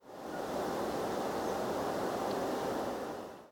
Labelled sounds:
European Pied Flycatcher (Ficedula hypoleuca)
- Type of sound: nocturnal flight call
- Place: Tarnos, Landes, Nouvelle-Aquitaine, France
- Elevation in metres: 40
- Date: 2020-07-27 04:58